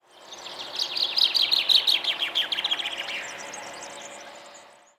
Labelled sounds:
Common Chaffinch (Fringilla coelebs)
- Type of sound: song
- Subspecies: africana
- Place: Qalat -As-Sanan, Kalaa Senan, Kef, Tunisia
- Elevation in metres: 750
- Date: 2016-02-22 08:20